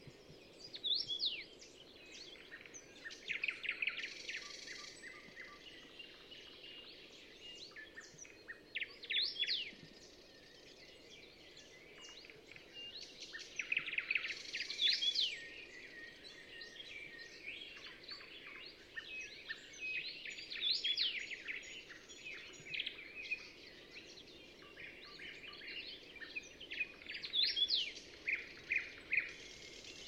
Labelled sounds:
Common Rosefinch (Carpodacus erythrinus)
- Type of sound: song
- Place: Sandemar, Sweden
- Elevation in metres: 15
- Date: 2012-06-22
- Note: On breeding grounds, newly returned